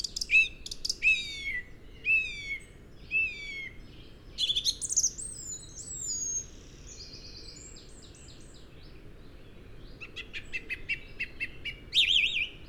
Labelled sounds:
Song Thrush (Turdus philomelos)
- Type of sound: song